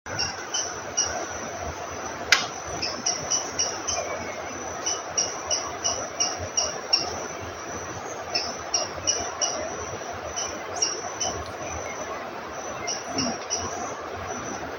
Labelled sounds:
Scale-crested Pygmy Tyrant (Lophotriccus pileatus)
- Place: Cali, Valle del Cauca, Colombia
- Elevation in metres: 1700
- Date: 2023-04-09 09:00
- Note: the recording was edited